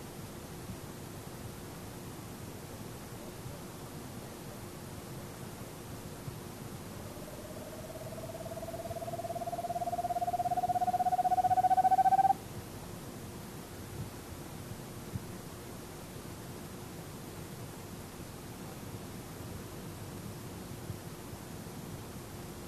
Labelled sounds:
Undulated Antpitta (Grallaria squamigera)
- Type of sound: song